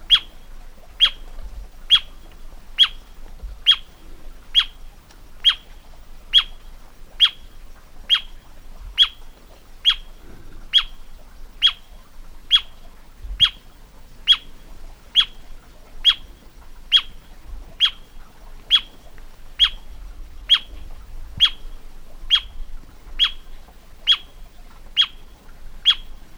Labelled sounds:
Brasilia Tapaculo (Scytalopus novacapitalis)
- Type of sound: song